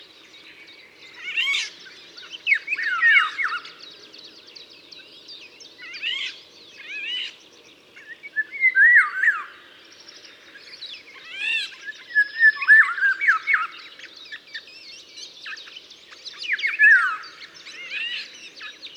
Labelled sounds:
Eurasian Golden Oriole (Oriolus oriolus)
- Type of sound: call, song
- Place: Penderi, Valles pagasts, Latvia
- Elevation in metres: 40
- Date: 2006-06-04 06:45